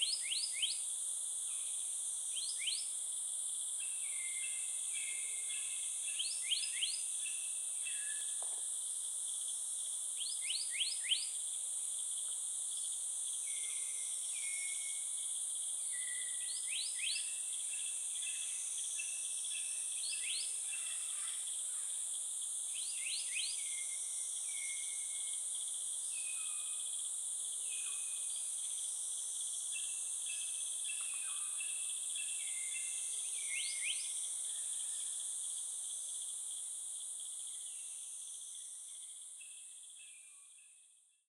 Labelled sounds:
Black-naped Monarch (Hypothymis azurea)
- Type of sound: song